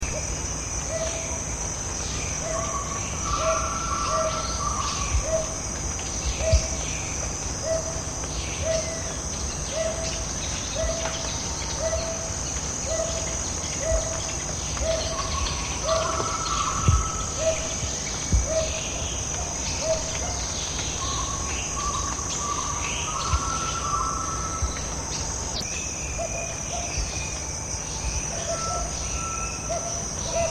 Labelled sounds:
White-crowned Hornbill (Berenicornis comatus)
- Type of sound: call, song
- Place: Borneo Rainforest Lodge, Danum Valley, Sabah, Borneo, Malaysia
- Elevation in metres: 150
- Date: 1996-12-24 09:30